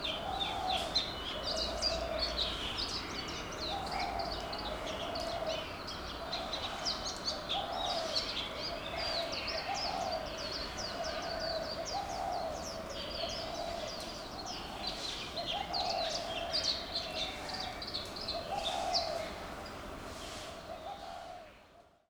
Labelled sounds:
Swinhoe's White-eye (Zosterops simplex)